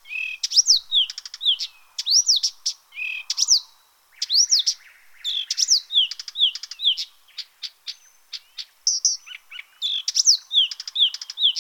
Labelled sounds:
Blyth's Reed Warbler (Acrocephalus dumetorum)